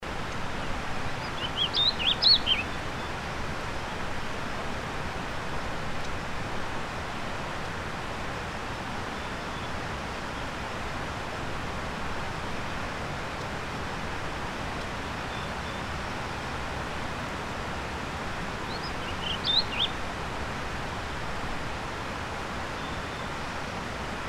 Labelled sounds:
Warbling Vireo (Vireo gilvus)
- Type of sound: song
- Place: Boulder, Boulder County, Colorado, United States
- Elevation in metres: 1900
- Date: 2015-06-01 07:59
- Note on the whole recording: Extended cut of natural jumbly song from a bird foraging in midlevels of ponderosa pine/douglas fir. Song is 'western style'. Some stream noise in background